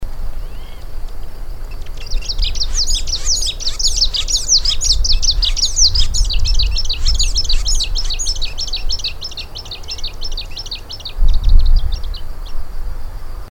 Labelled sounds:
Long-tailed Reed Finch (Donacospiza albifrons)
- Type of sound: song
- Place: estrada velha da Daniela, Florianopolis, Santa Catarina, Brazil
- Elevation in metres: 0
- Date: 2006-10-17
- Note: A pair, after playback, late afternoon (overcast). In a marsh near a small pond. Together with Bret Whitney (who also recorded this pair)